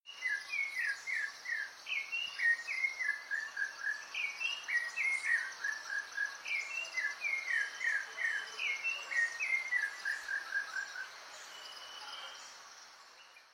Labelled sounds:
Snowy-crowned Robin-Chat (Cossypha niveicapilla)
- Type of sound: song
- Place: TASOK grounds, Kinshasa, Congo (Democratic Republic)
- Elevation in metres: 340
- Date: 2016-02-06 07:00
- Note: Not seen singing so not 100% sure, but this species was encountered several times